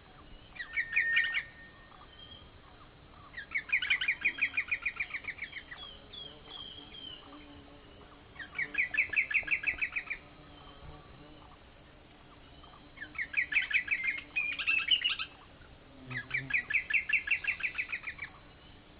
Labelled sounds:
Dusky Antbird (Cercomacroides tyrannina)